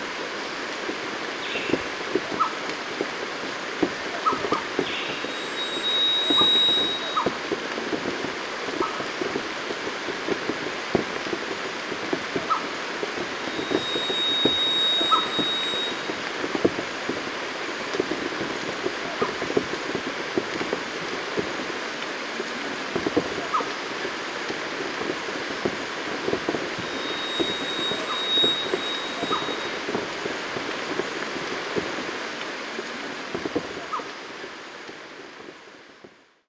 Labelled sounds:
Glossy-mantled Manucode (Manucodia ater)
- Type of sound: song